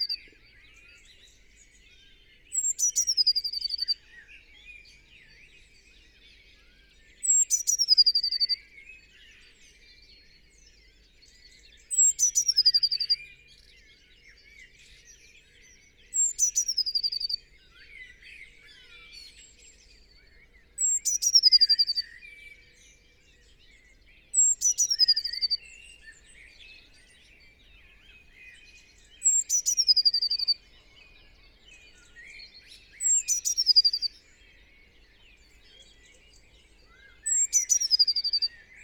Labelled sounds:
Eurasian Blue Tit (Cyanistes caeruleus)
- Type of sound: song